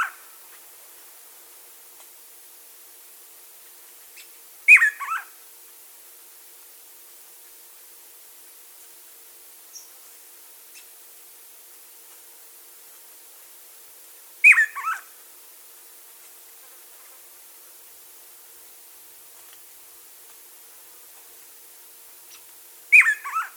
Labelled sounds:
Rosy Thrush-tanager (Rhodinocichla rosea)